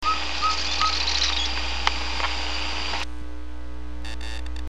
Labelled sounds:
Southern Beardless Tyrannulet (Camptostoma obsoletum)
- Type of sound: alarm call
- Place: Praia do Gamela, Sirinhaém, Pernambuco, Brazil
- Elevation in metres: 0
- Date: 2006-09-24 6:19
- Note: Persecuting another Camptostoma obsoletum